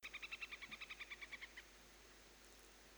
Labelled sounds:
Little Grebe (Tachybaptus ruficollis)
- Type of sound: call
- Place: Nyköping Municipality, Södermanlands län, Sweden
- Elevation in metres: 30
- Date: 2020-07-14 00:11